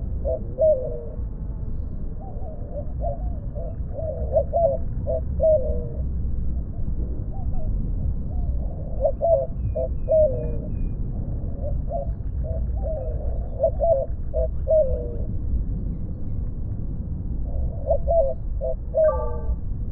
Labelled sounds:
White-winged Dove (Zenaida asiatica)
- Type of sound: song